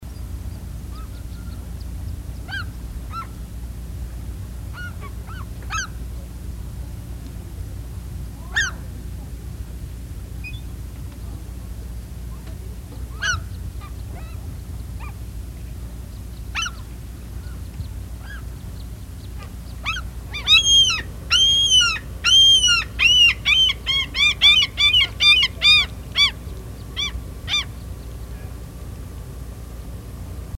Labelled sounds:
Short-billed Gull (Larus brachyrhynchus)
- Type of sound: call
- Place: British Columbia: Shoal Bay, E Thurlow Island, Canada
- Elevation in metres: 10
- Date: 2018-08-13 17:00